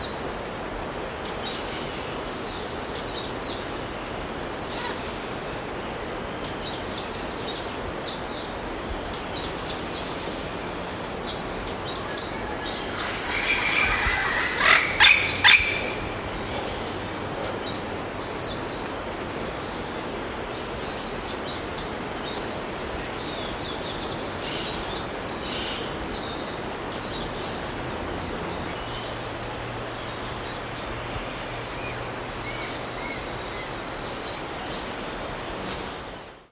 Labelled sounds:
Black-throated Mango (Anthracothorax nigricollis)
- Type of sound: call